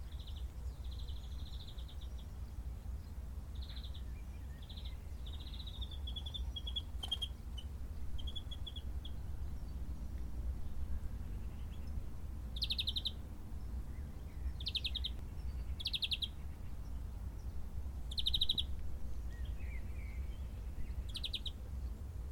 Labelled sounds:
European Greenfinch (Chloris chloris)
- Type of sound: song